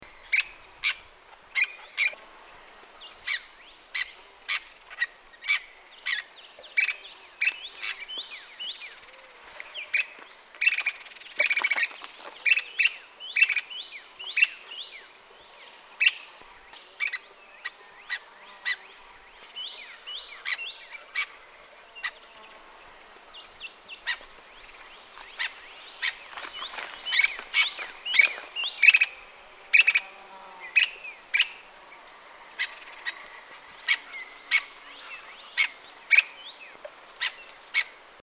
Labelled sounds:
Nutting's Flycatcher (Myiarchus nuttingi)
- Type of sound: call, song
- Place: Oaxaca: West of Tehuantepec (north of rd), Mexico
- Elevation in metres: 100
- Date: 2015-03-25 08:22
- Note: Same bird as XC274706